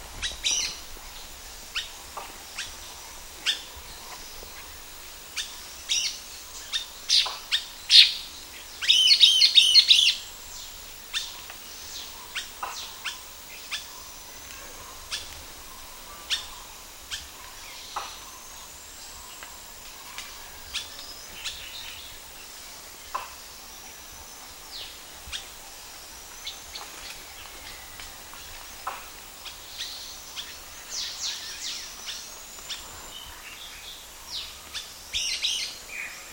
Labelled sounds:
Sultan Tit (Melanochlora sultanea)
- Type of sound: call, song
- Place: Fraser's Hill, Pahang, Malaysia
- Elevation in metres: 1200
- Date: 2014-07-26 17:00